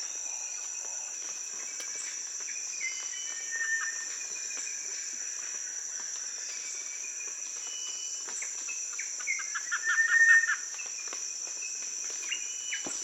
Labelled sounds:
Brown Illadopsis (Illadopsis fulvescens)
- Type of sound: song